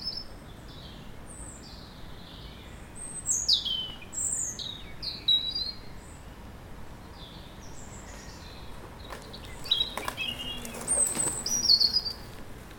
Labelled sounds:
European Robin (Erithacus rubecula)
- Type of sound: song